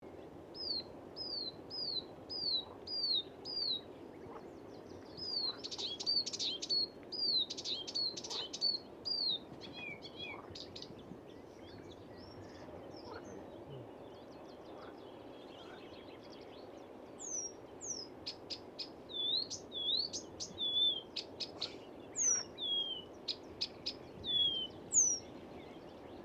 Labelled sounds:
Blyth's Reed Warbler (Acrocephalus dumetorum)
- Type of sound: song
- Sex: male
- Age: adult
- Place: Egmond-Binnen, Bergen, Noord-Holland, Netherlands
- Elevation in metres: 10
- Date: 2021-06-05 14:15
- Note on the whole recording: NW3, open duin, laag struikgewas